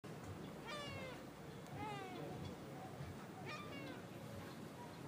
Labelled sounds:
Yellow-legged Gull (Larus michahellis)
- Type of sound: call
- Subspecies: michahellis
- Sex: female, male
- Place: Sestri Levante, Città Metropolitana di Genova, Liguria, Italy
- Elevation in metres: 0
- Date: 2016-12-10 15:30
- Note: Male and female duetting